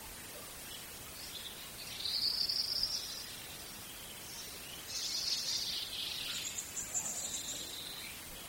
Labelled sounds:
White-bellied Erpornis (Erpornis zantholeuca)
- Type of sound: call, song
- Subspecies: canescens
- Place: (Phnom Aoral) ឃុំ ត្រពាំងជោ, ស្រុកឱរ៉ាល់, ខេត្តកំពង់ស្ពឺ, Cambodia
- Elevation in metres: 1700
- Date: 2015-02-13 15:30